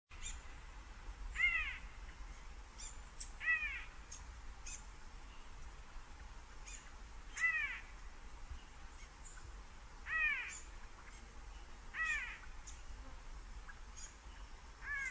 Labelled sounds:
Variable Antshrike (Thamnophilus caerulescens)
- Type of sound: call
- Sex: female
- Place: Reserva Guaraní, Misiones, -26.55, -54.13, Argentina
- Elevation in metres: 460
- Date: 2005-03-31 09:30
- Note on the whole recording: Calls of a female antshrike, perched 10 m above ground. Slowly following a mixed flock